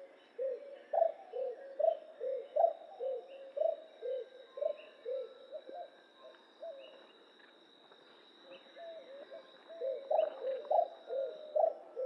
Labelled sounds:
Russet-crowned Motmot (Momotus mexicanus)
- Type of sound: call